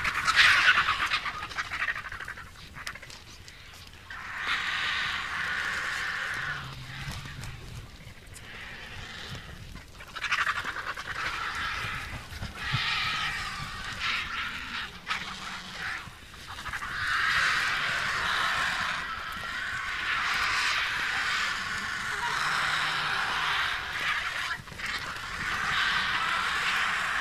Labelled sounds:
Griffon Vulture (Gyps fulvus)
- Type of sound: call